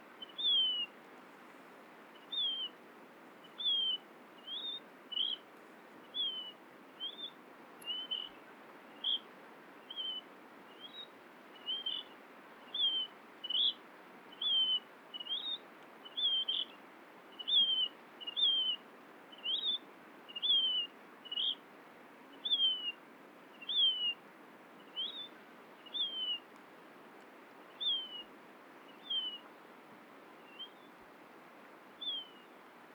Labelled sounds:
Say's Phoebe (Sayornis saya)
- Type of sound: call
- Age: adult
- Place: Ice Cut, North Slope, Alaska, United States
- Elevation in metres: 340
- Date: 2020-06-10 08:00